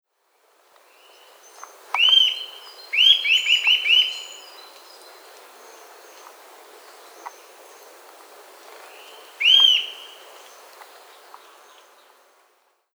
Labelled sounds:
Eurasian Nuthatch (Sitta europaea)
- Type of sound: call
- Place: Naturpark Stromberg-Heuchelberg, Baden-Württemberg, Germany
- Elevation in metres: 440
- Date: 2014-09-29
- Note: Noon in mixed forest